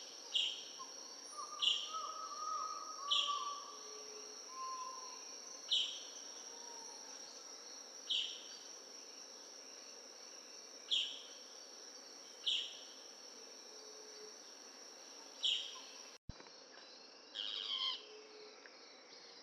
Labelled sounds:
Boat-billed Flycatcher (Megarynchus pitangua)
- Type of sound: dawn song